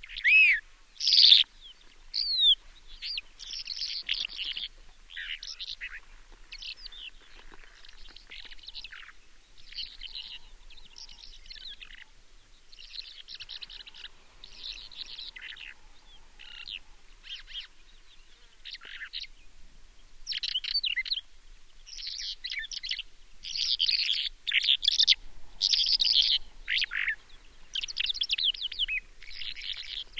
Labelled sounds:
Bimaculated Lark (Melanocorypha bimaculata)
- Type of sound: song